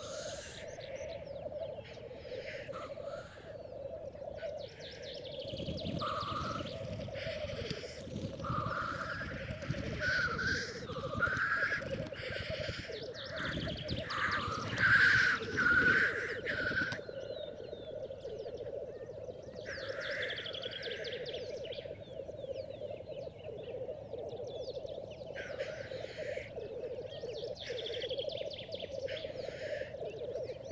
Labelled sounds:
Black Grouse (Lyrurus tetrix)
- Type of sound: ‘rookooing’ and hissing plus wing flapping